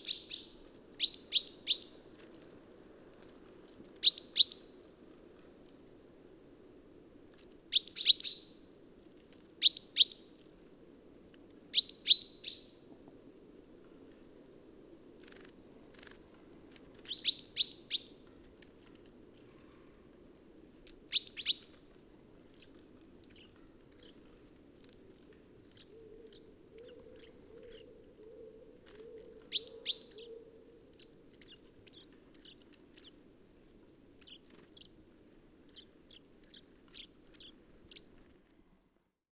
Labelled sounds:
Great Tit (Parus major)
- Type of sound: alarm call